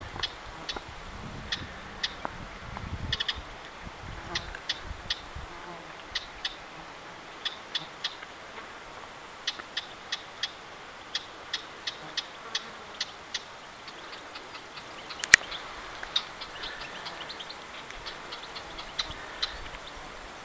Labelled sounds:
Red-backed Shrike (Lanius collurio)
- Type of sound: Alarm call of male and female
- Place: Russian Federation Ivankovo, Russian Federation
- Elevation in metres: 120
- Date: 2012-07-22